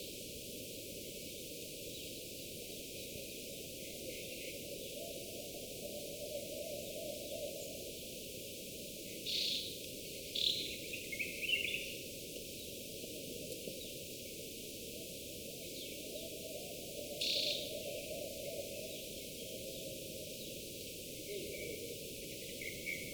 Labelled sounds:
Cinnamon Bracken Warbler (Bradypterus cinnamomeus)
- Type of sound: call
- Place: Chita Forest, southern Udzungwa Scarp (btw Funo and Suni camps), Tanzania
- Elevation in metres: 900
- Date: 2019-07-12 08:42
- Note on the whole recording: Volume increase using Audacity. Also, applied a Stop band filter